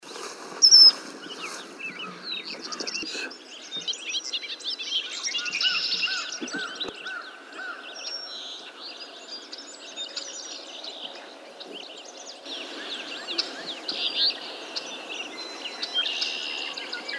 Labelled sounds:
Bobolink (Dolichonyx oryzivorus)
- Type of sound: song
- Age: adult
- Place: Busti (near Ashville), Chautauqua County, New York, United States
- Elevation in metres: 480
- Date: 2022-06-05 06:30
- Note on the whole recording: High pass Filter used @ 250 hZ. Background Species: Red-winged Blackbird, Eastern Meadowlark, American Crow, Alder Flycatcher, Northern Cardinal Habitat: Hay Fields/Grassland on Amish Farm